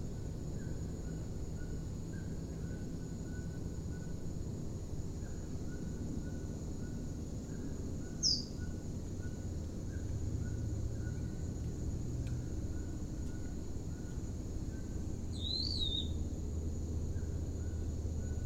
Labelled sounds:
Red-headed Manakin (Ceratopipra rubrocapilla)